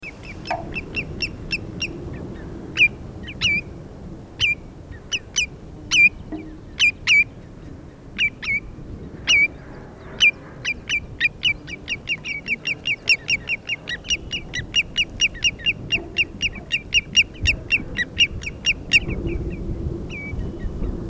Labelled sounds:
Common Greenshank (Tringa nebularia)
- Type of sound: alarm call
- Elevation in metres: 100
- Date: 2009-06-19 14:09